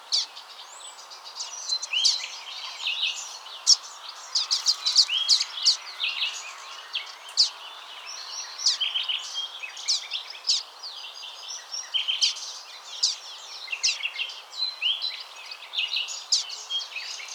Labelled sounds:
Common Waxbill (Estrilda astrild)
- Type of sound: call, song
- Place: charca de diego puertas, los palacios, sevilla, andalucía, Spain
- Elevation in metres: 10
- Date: 2018-05-04 21:30